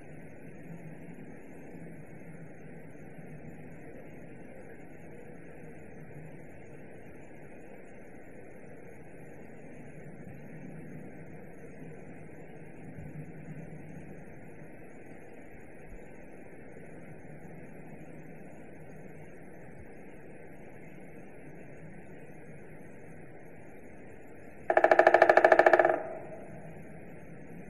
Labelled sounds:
Eurasian Three-toed Woodpecker (Picoides tridactylus)
- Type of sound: drumming